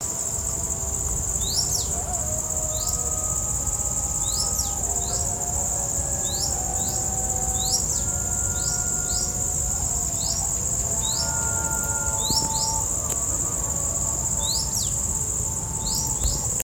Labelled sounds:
Indian Robin (Copsychus fulicatus)
- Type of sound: call, song
- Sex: male
- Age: adult
- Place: Thailavaram, Kanchipuram, Tamil Nadu, India
- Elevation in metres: 50
- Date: 2017-12-13 17:30